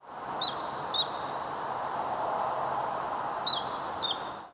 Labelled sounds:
Eurasian Coot (Fulica atra)
- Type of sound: call, flight call, nocturnal flight call
- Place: Arrondissement Halle-Vilvoorde (near Linkebeek), Vlaams-Brabant, Vlaams Gewest, Belgium
- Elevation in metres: 40
- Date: 2023-09-02 02:45